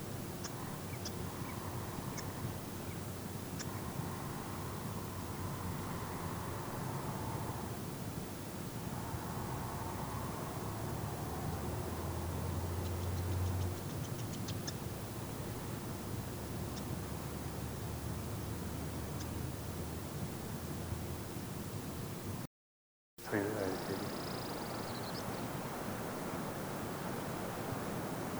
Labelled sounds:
Rusty-crowned Tit-Spinetail (Leptasthenura pileata)
- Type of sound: call